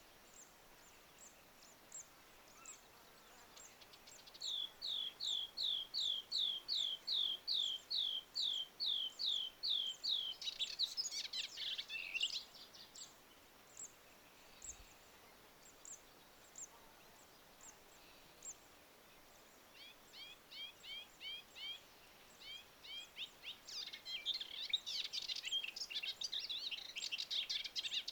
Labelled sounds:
Melodious Warbler (Hippolais polyglotta)
- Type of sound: song
- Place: Marjal dels Moros (Sagunt), Valencia, Comunidad Valenciana, Spain
- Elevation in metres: 0
- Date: 2020-06-03 09:52
- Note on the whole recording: Cantando en lo alto de un Populus alba, a orillas de una pequeña masa de agua. Sin editar